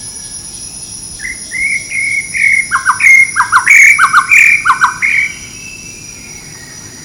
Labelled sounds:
White-crowned Shama (Copsychus stricklandii)
- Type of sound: call
- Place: Rainforest Discovery Center, Sepilok, Sabah, Borneo, Malaysia
- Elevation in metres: 20
- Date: 2023-07-05 07:40